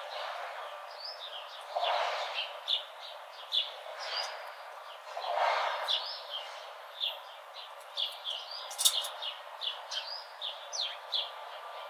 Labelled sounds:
House Sparrow (Passer domesticus)